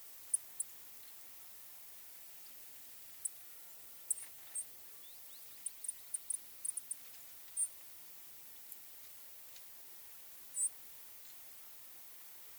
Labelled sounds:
Black-chinned Sparrow (Spizella atrogularis)
- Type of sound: call